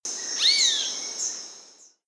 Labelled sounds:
Orange-crowned Oriole (Icterus auricapillus)
- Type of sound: call
- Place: Rio Claro, Doradal, Antioquia, Colombia
- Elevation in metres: 400
- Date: 2018-07-14 07:00